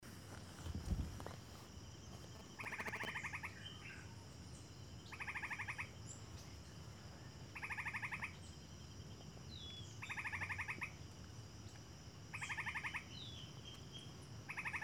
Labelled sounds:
White-crowned Tapaculo (Scytalopus atratus)
- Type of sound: song
- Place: Clarita Botero, Ibagué, Tolima, Colombia
- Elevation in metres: 1600
- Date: 2013-06-09 12:47